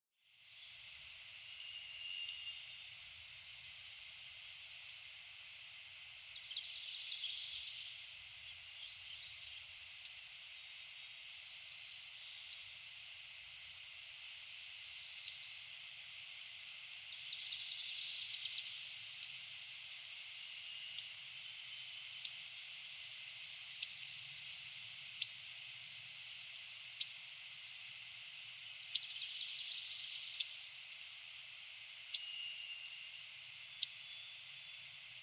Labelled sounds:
Northern Waterthrush (Parkesia noveboracensis)
- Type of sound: call, song
- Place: Glacier National Park (west side), Montana, United States
- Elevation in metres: 1000
- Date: 2011-06-01 09:16
- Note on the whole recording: song in the background